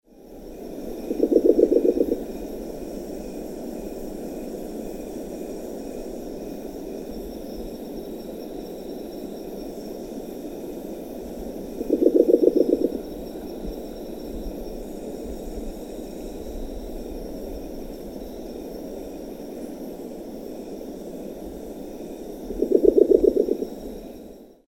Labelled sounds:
Tawny-browed Owl (Pulsatrix koeniswaldiana)
- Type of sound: song
- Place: Brazil PN Itatiaia-Hotel Simon, Rio de Janeiro, Brazil
- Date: 2004-02-18